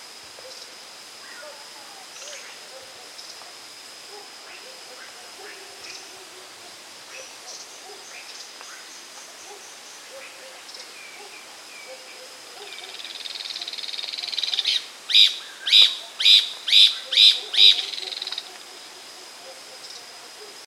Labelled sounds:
Pale-browed Treehunter (Cichlocolaptes leucophrus)
- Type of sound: song